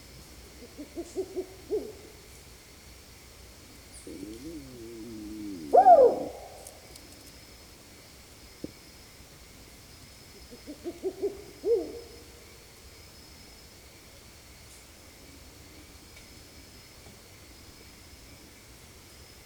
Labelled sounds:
Black-banded Owl (Strix huhula)